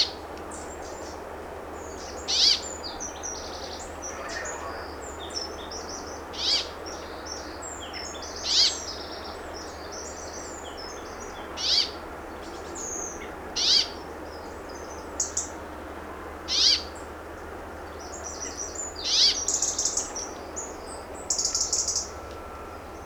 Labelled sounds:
Brambling (Fringilla montifringilla)
- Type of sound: call